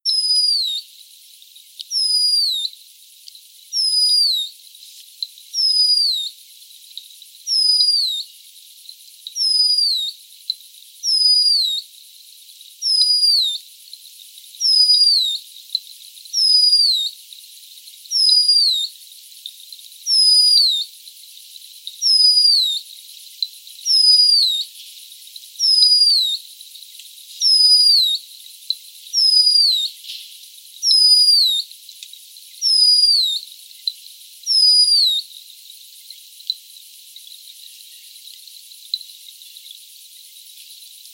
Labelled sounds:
Band-winged Nightjar (Systellura longirostris)
- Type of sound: song
- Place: Cajamarca, Tolima, Colombia
- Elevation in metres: 2800
- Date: 2013-03-23 19:00
- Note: Ref: OHM 439. Un individuo en potrero